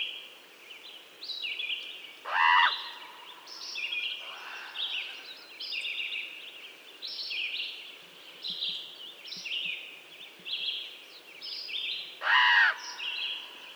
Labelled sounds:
Northern Raven (Corvus corax)
- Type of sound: call